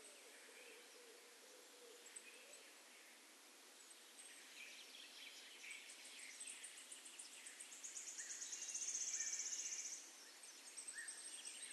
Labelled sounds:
Greater Spotted Eagle (Clanga clanga)
- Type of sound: call